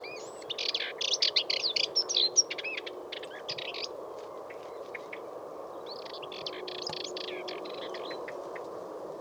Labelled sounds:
Sardinian Warbler (Curruca melanocephala)
- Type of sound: song
- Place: Arrondissement de Carcassonne (near Cazilhac), Aude, Occitanie, France
- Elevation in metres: 150
- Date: 2023-04-05 20:00